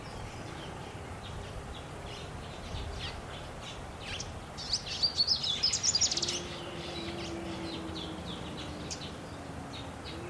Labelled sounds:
White-bellied Sunbird (Cinnyris talatala)
- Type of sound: song
- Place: Warmbad, Bosveld, Limpopo, South Africa
- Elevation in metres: 1100
- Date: 2015-12-12 07:00